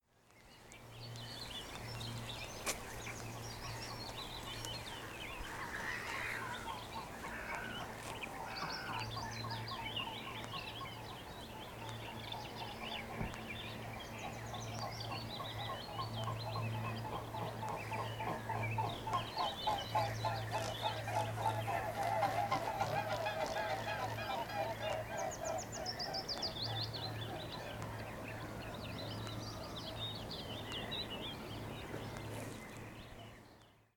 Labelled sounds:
Mute Swan (Cygnus olor)
- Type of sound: wing beats
- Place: Middleton Lakes RSPB, Staffordshire, England, United Kingdom
- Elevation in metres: 60
- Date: 2015-05-13 14:45
- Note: One or two birds flew overhead while I was recording a Cetti's Warbler. Recording modified slightly: some high-pass filtering, noise removal